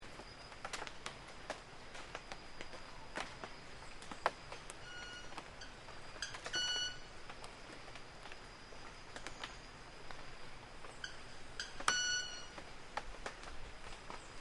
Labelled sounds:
Club-winged Manakin (Machaeropterus deliciosus)
- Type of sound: song
- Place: Milpe, Pichincha, Ecuador
- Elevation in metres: 1100
- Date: 2011-04-21 07:47
- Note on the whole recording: Typical stridulation in lekking area, plus occasional vocalization